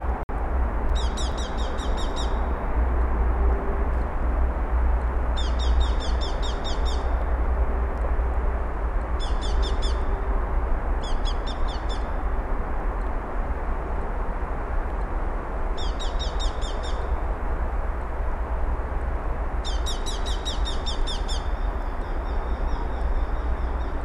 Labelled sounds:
Eurasian Hobby (Falco subbuteo)
- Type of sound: alarm call, flight call
- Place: Oder-Spree (near Spreenhagen), Brandenburg, Germany
- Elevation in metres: 40
- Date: 2014-08-20 15:13